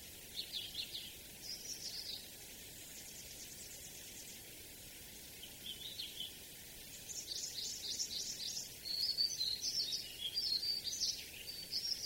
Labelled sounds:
Himalayan Shortwing (Brachypteryx cruralis)
- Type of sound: song